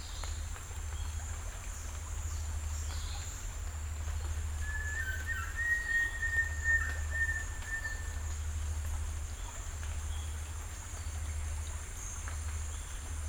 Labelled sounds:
Streak-chested Antpitta (Hylopezus perspicillatus)
- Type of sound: song